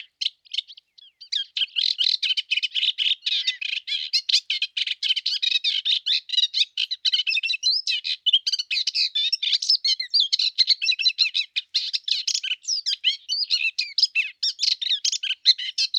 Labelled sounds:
Moustached Warbler (Acrocephalus melanopogon)
- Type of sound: song